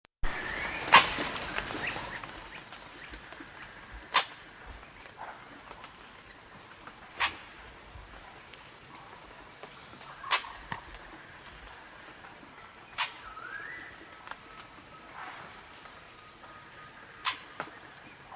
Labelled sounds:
Peruvian Recurvebill (Syndactyla ucayalae)
- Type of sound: song
- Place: Cocha Cashu, Madre de Dios, Peru
- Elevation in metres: 250
- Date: 2003-04-15
- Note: alarm call?